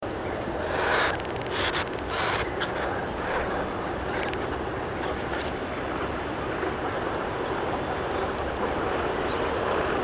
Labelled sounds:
Freckled Duck (Stictonetta naevosa)
- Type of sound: call
- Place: Begola Wetlands, Ocean Grove, Victoria, Australia
- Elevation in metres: 10
- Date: 2016-01-19 14:30
- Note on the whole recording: natural vocalization; calls from a male bird perched on an emergent log in a shallow wetland, given as a female swam nearby. While giving most of these calls the bird would lower its neck and hold its bill close to the water